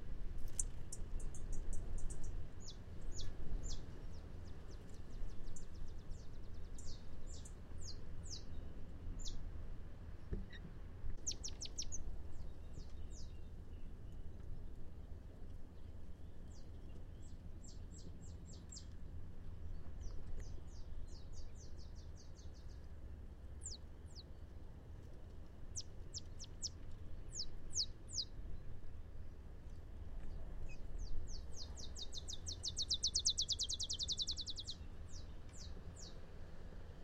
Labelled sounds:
Olive Sparrow (Arremonops rufivirgatus)
- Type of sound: song